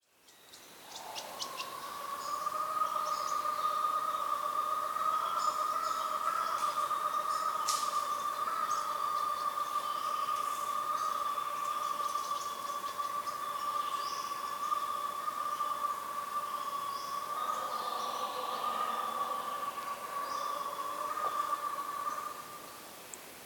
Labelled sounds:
Orange-footed Scrubfowl (Megapodius reinwardt)
- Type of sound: call
- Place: Cathedral Fig Tree Danbulla, Atherton Tableland Qld, Australia
- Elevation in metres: 750
- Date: 2013-08-04 18:00
- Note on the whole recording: Recorded around dusk near Cathedral Fig Tree. At 1:00, an unknown honeyeater(?) is calling in the background. Suggestions? Recording modified slightly: high pass filtering (< 500 Hz), amplifying, interval around 0:28 shortened (was several minutes)